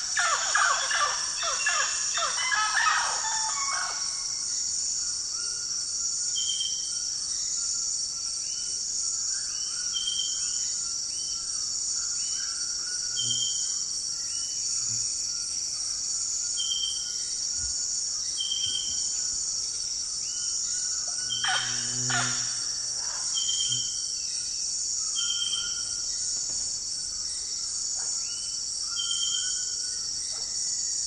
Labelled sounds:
Southern Mealy Amazon (Amazona farinosa)